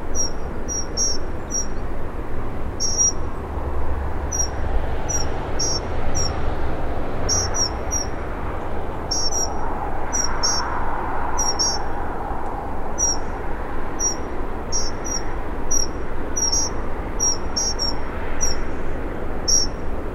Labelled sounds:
Dunnock (Prunella modularis)